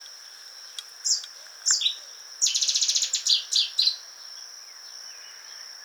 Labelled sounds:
Cetti's Warbler (Cettia cetti)
- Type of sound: song
- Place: S´Albufera, Mallorca, Spain
- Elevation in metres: 2
- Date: 2017-05-21 20:15
- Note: Just one burst from nearby bird in reed bed. High pass filter applied